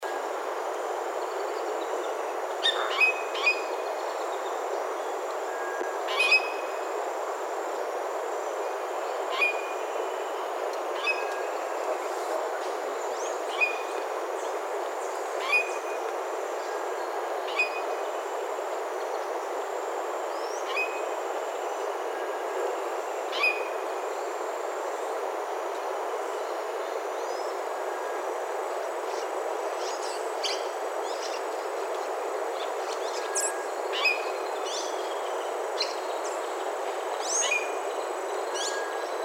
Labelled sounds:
Bald Parrot (Pyrilia aurantiocephala)
- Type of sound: call
- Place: Pousada Rio Azul, PA, Brazil
- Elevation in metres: 220
- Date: 2007-07-31 08:21
- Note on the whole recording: calls from a flock of 8 birds, perched